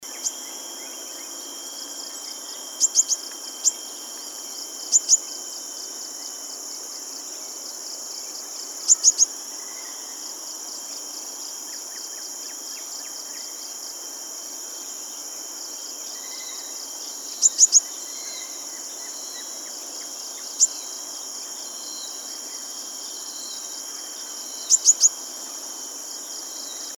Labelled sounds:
Crimson Sunbird (Aethopyga siparaja)
- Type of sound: call
- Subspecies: siparaja
- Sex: male
- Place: Semenggoh forest reserve, Sarawak, Malaysia
- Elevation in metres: 40
- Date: 2014-02-14 07:45
- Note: Same bird as XC189631, calling whilst feeding